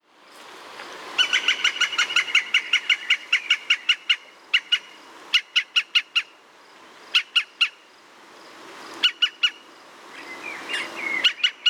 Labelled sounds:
European Green Woodpecker (Picus viridis)
- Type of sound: call
- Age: juvenile
- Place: Hägendorf, Olten, Solothurn, Switzerland
- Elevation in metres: 500
- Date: 2016-07-03 20:01